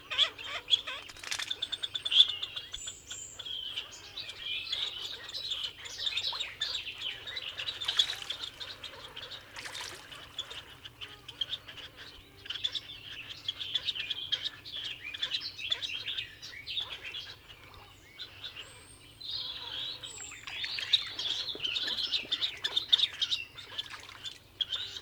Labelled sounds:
Black-necked Grebe (Podiceps nigricollis)
- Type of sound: call